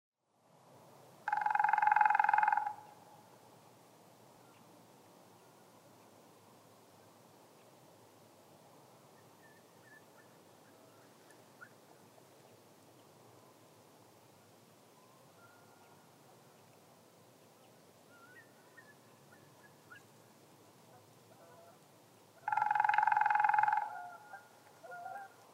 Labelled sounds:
Grey-headed Woodpecker (Picus canus)
- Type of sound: drumming
- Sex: male
- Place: Söderfors area, Sweden
- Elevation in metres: 50
- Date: 2012-03-24 09:50
- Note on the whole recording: After one round of playback of calls, this male started calling and drumming for at least 45min. Same bird on XC98151 - XC98155